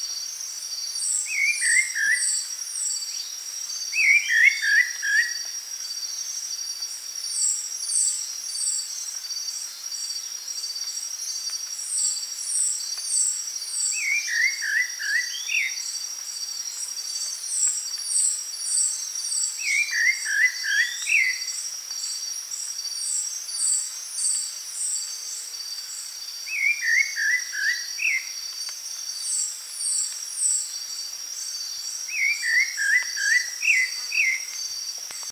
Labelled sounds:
Pale-breasted Thrush (Turdus leucomelas)
- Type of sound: song